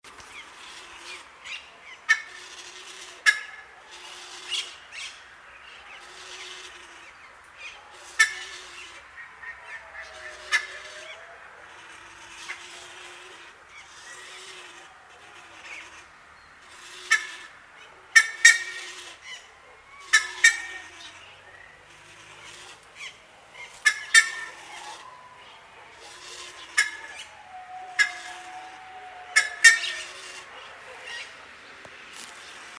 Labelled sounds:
Black-faced Ibis (Theristicus melanopis)
- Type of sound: call
- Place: Lago Moreno, San Carlos de Bariloche, Bariloche, Río Negro, Argentina
- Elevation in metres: 800
- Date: 2019-03-16 19:30
- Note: Two individuals about 60ft away on top of a suburban house. The rasping calls interspersed with the normal calls are interpreted to be juvenile begging calls as the individual making them gave the appearance of begging